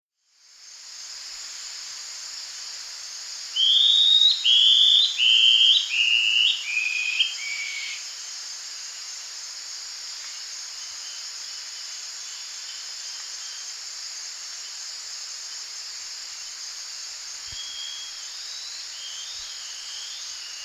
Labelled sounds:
White-throated Antbird (Oneillornis salvini)